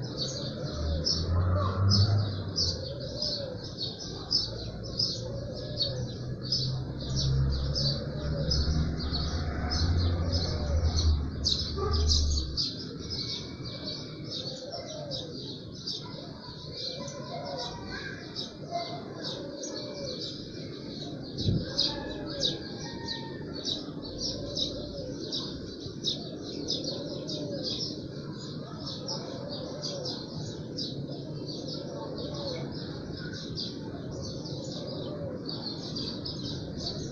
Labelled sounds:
African Collared Dove (Streptopelia roseogrisea)
- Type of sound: song